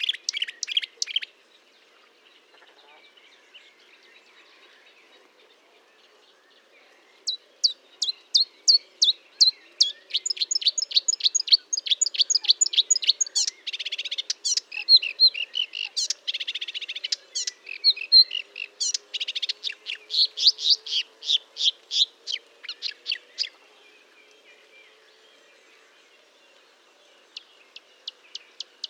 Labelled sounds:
Marsh Warbler (Acrocephalus palustris)
- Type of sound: song